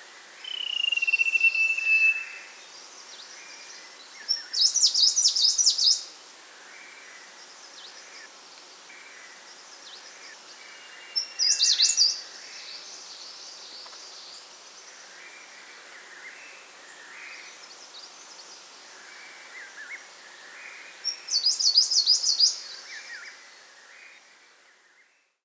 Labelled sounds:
Blyth's Leaf Warbler (Phylloscopus reguloides)
- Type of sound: song